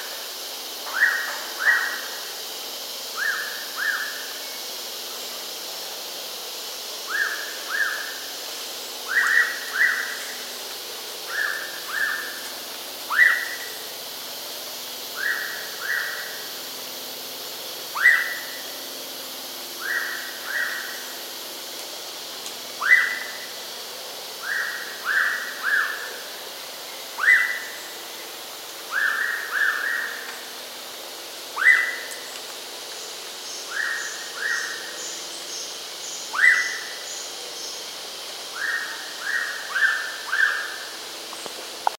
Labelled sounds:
Hooded Pitta (Pitta sordida)
- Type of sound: song